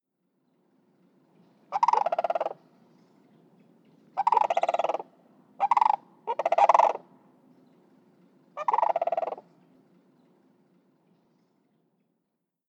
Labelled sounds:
Sandhill Crane (Antigone canadensis)
- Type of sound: call
- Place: Bosque del Apache NWR, United States
- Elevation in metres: 1400
- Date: 2017-11-03 9:47
- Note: I made two recordings of this small group of cranes, about 4 to 5, at the photo blind. The camera hole was too small for my parabola, so I angled it on the tripod and propped it up over the wall. The cranes were about 45 feet away and the first part of the first recording was ruined, as the recording level was set too high. A few more cranes flew in as can be heard in the second recording. Recorded with Marantz PMD 661 and Sennheiser ME 62 with Roché 24-inch parabola